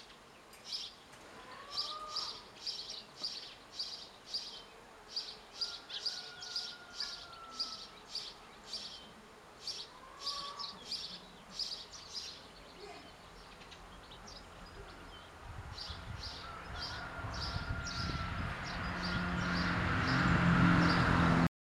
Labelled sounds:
Eurasian Tree Sparrow (Passer montanus)
- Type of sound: song